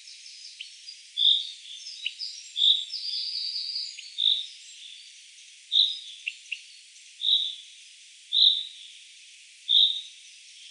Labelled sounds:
Common Chaffinch (Fringilla coelebs)